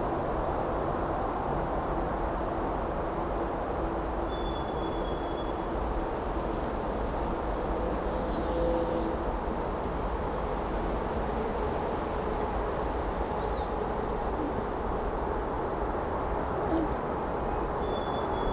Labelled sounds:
White-throated Sparrow (Zonotrichia albicollis)
- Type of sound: song